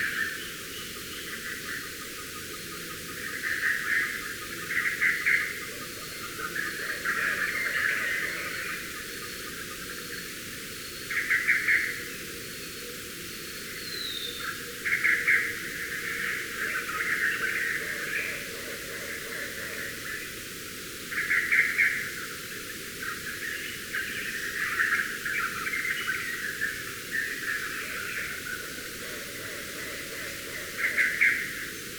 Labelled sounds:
Little Greenbul (Eurillas virens)
- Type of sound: song